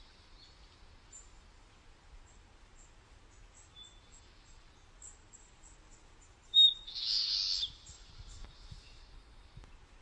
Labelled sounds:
Ochre-rumped Antbird (Drymophila ochropyga)
- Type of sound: song